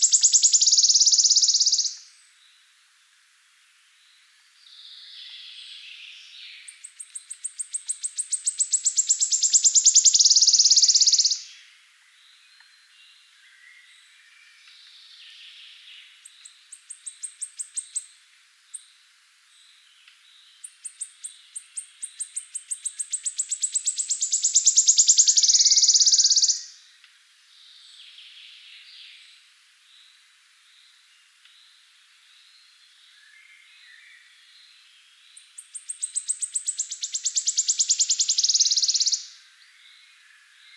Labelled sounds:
Wood Warbler (Phylloscopus sibilatrix)
- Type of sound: song